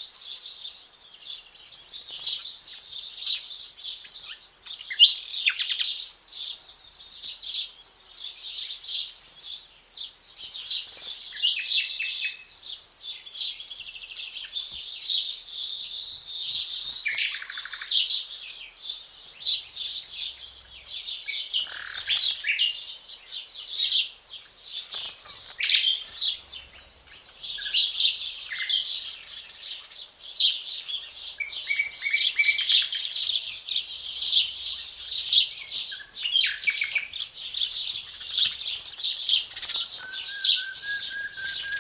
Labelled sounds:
House Sparrow (Passer domesticus)